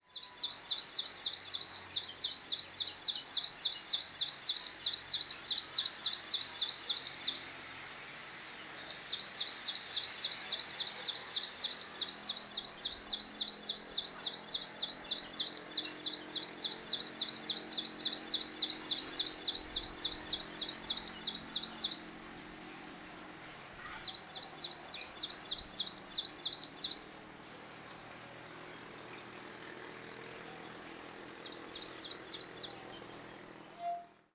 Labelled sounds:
Sao Tome Prinia (Prinia molleri)
- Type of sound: call
- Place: Monte Cafe, Me-Zochi, Sao Tome
- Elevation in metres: 700
- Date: 2022-06-08 08:30
- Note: High-pass 1000hz Noise-reduction -5db Normalized -10db